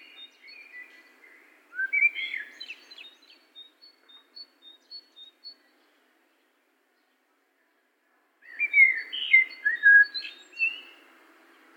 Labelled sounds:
Common Blackbird (Turdus merula)